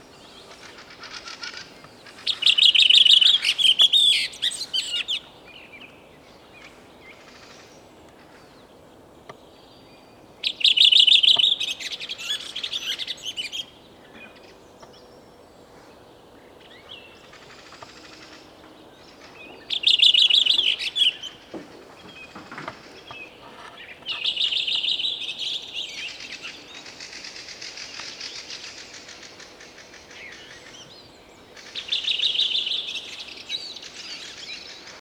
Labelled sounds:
Redwing (Turdus iliacus)
- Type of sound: song
- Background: Turdus pilaris (song and calls)
- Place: Kemi, Kemi-Tornio sub-region, Lapland, Finland
- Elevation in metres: 0
- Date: 2022-05-12 08:00